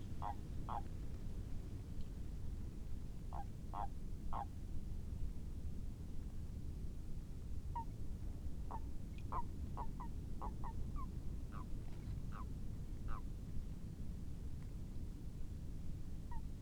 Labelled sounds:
Common Toad (Bufo bufo)
- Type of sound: advertisement call